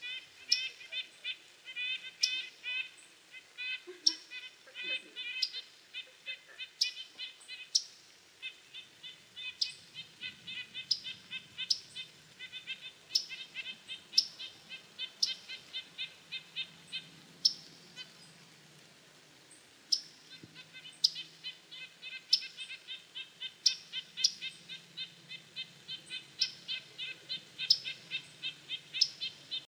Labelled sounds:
Myrtle Warbler (Setophaga coronata)